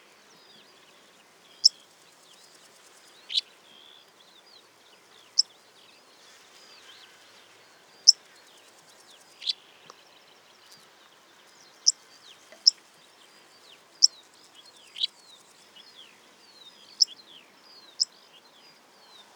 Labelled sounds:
Corn Bunting (Emberiza calandra)